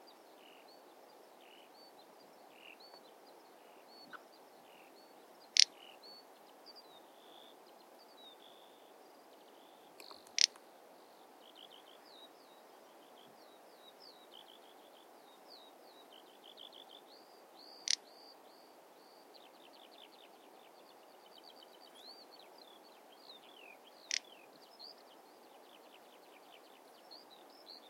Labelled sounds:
Little Bustard (Tetrax tetrax)
- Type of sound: song